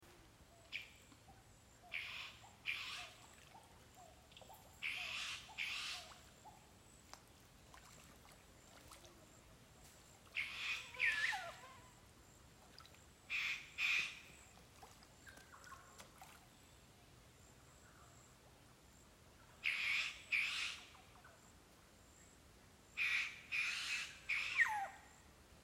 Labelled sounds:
Great Bowerbird (Chlamydera nuchalis)
- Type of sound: call
- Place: Sweetwater Lake, Lakefield NP, Queensland, Australia
- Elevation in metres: 20
- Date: 2022-09-27 07:15
- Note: A bird calling from trees beside the creek